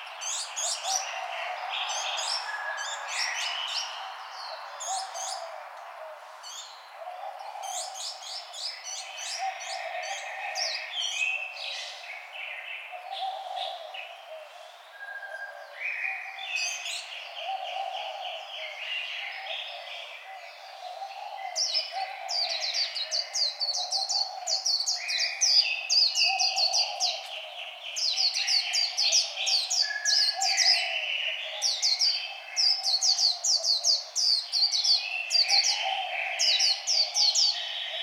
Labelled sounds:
Swinhoe's White-eye (Zosterops simplex)
- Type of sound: dawn song